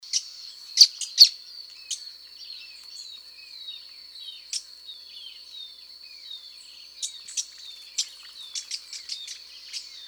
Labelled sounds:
Orange-eyed Thornbird (Phacellodomus erythrophthalmus)
- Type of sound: begging call, call, duet
- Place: Estação Ecológica de Bananal, Bananal, São Paulo, Brazil
- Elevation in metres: 1400
- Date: 2015-01-01 09:09